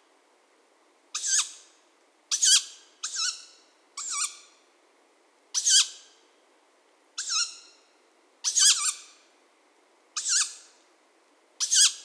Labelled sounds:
Tawny Owl (Strix aluco)
- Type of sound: begging call